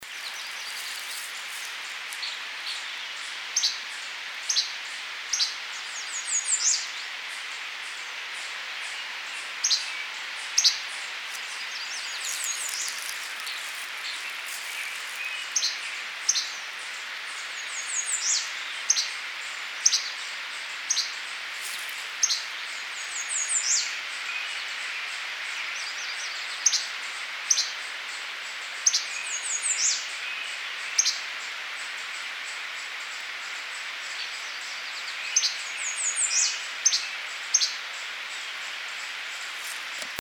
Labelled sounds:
Least Flycatcher (Empidonax minimus)
- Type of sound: call, song
- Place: S of Old Mine Rd X Millbrook Rd, Delaware Water Gap area, Warren Co., NJ, United States
- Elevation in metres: 130
- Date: 2012-05-18 11:50
- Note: Natural song from an unseen bird about 5-10m up in hemlock glen, downslope from me